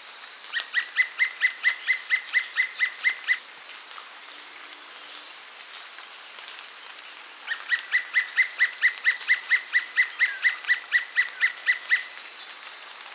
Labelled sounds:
Northern White-fringed Antwren (Formicivora intermedia)
- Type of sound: song